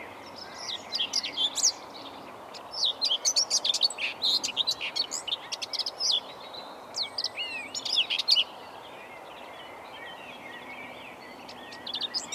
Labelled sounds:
Common Whitethroat (Curruca communis)